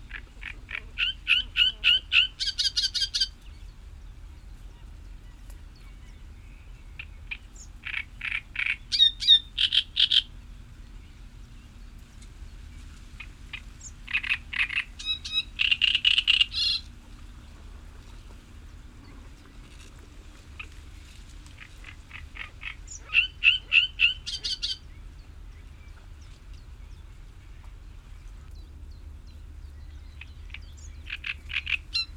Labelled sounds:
Great Reed Warbler (Acrocephalus arundinaceus)
- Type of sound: song